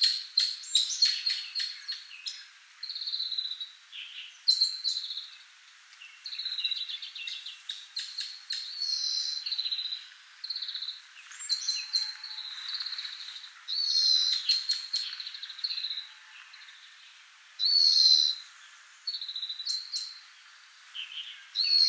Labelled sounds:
Grey-capped Greenfinch (Chloris sinica)